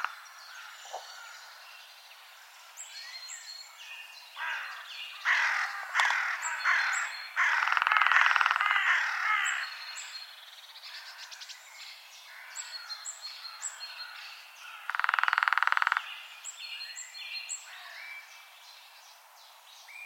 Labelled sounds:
Lesser Spotted Woodpecker (Dryobates minor)
- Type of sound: drumming